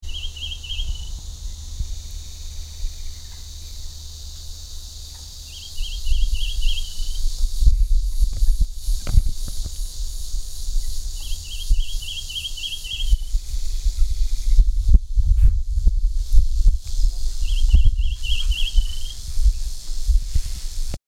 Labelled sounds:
Ashy-headed Greenlet (Hylophilus pectoralis)
- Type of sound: call
- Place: Israelândia, Israelândia, Goiás, Brazil
- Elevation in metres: 420
- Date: 2016-11-26 10:29
- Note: In semideciduous forest atop Pesque-Pague Pirarucu, with Danilo Sousa. We thank Alexandre Gabriel Franchin by identification